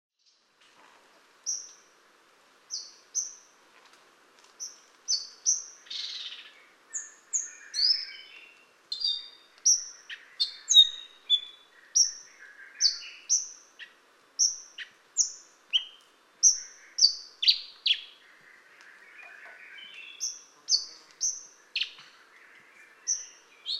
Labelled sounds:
White-tailed Crested Flycatcher (Elminia albonotata)
- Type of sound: song
- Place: Mutinondo Wilderness area, Northern Province, Zambia
- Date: 2016-09-14 08:00